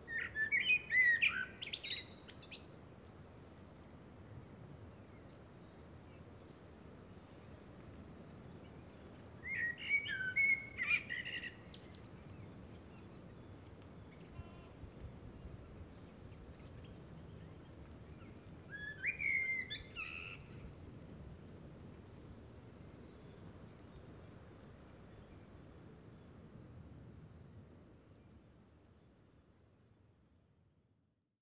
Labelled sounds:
Common Blackbird (Turdus merula)
- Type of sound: song